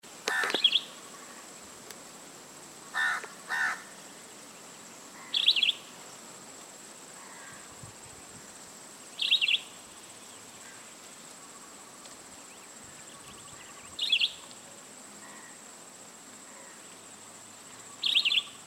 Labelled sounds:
Sombre Greenbul (Andropadus importunus)
- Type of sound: song
- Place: Michamvi Kae, Kati, Unguja South Region, Tanzania
- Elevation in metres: 20
- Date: 2019-10-02 15:00